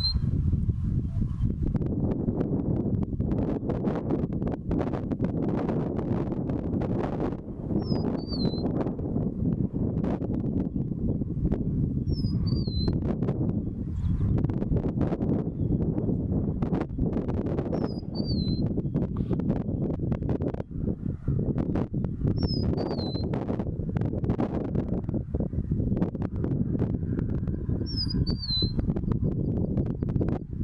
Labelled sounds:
Rufous-naped Lark (Mirafra africana)
- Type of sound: call